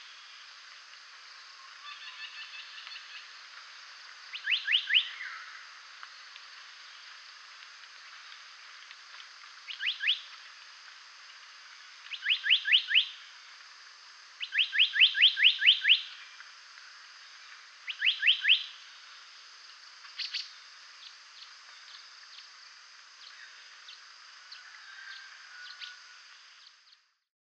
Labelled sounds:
Black-naped Monarch (Hypothymis azurea)